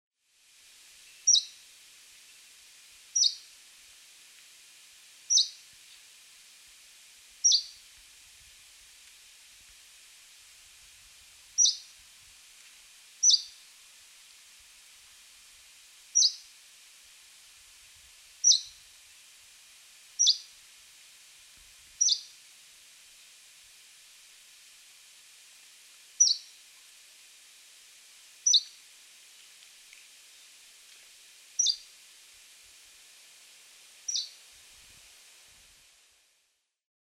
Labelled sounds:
Canary Islands Chiffchaff (Phylloscopus canariensis)
- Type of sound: call
- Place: Isla de la Palma (near Santa Cruz de la Palma), Santa Cruz de Tenerife, Canarias, Spain
- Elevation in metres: 1600
- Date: 2012-12-12 10:00